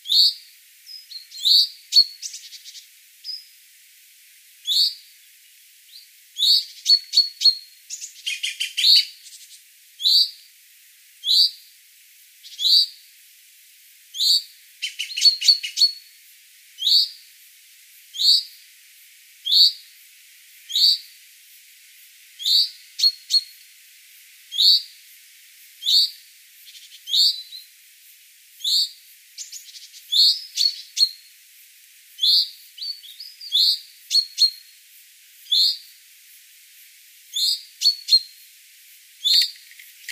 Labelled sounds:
Common Chaffinch (Fringilla coelebs)
- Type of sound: call